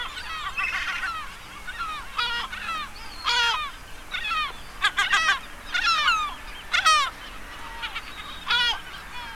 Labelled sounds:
Lesser Black-backed Gull (Larus fuscus)
- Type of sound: call
- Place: Zeebrugge 0 -, Belgium
- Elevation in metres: 20
- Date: 2001-08-10 14:00